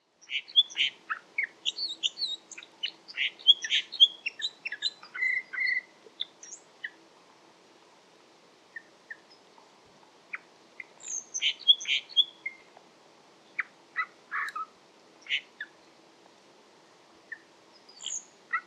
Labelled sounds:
Parrot Crossbill (Loxia pytyopsittacus)